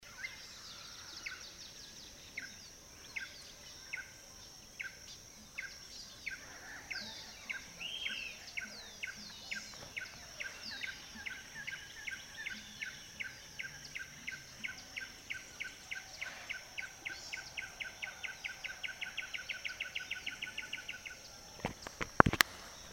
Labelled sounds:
Black-striped Sparrow (Arremonops conirostris)
- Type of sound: song
- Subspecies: striaticeps
- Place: Rus rus, Gracias a Dios, Honduras
- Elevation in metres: 130
- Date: 2016-03-27 06:30